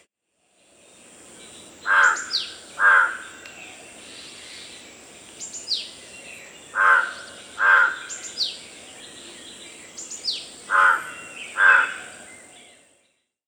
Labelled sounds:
Indian Jungle Crow (Corvus culminatus)
- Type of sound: call
- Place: Chitwan National Park, Narayani, Central Region, Nepal
- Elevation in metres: 190
- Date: 2012-03-30 08:30